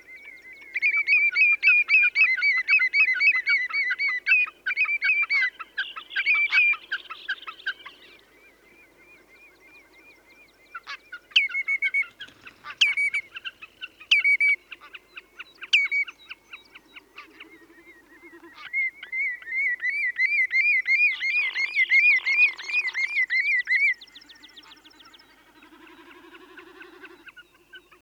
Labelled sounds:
Common Redshank (Tringa totanus)